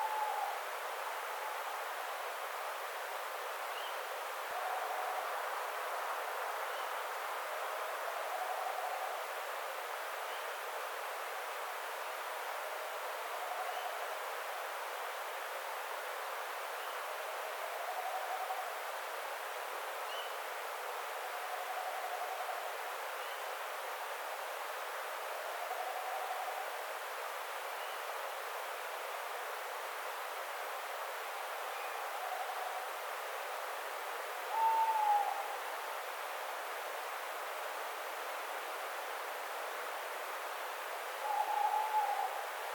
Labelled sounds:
Tawny Owl (Strix aluco)
- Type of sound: song